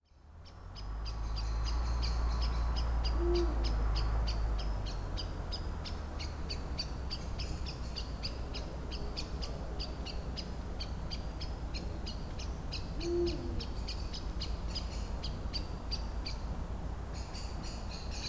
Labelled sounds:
Eurasian Eagle-Owl (Bubo bubo)
- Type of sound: song
- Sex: male
- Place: Naturpark Stromberg-Heuchelberg, Baden-Württemberg, Germany
- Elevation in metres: 420
- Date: 2016-11-25
- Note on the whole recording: Mixed forest, dusk. Not exact location due to conservation. I don't know if the Blackbirds are mobbing the Eagle-Owl, or if it's just their normal bedtime clamour. Same bird as XC344566 and XC344570